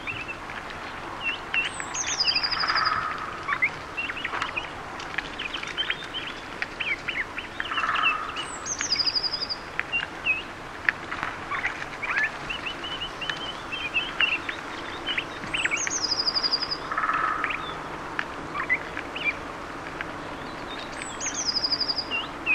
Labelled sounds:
Pine Grosbeak (Pinicola enucleator)